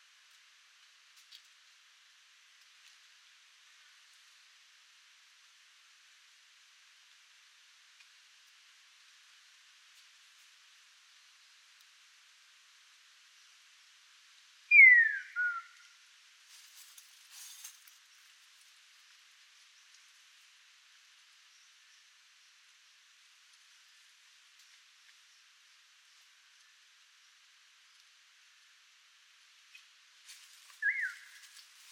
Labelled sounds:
Long-tailed Manakin (Chiroxiphia linearis)
- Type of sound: call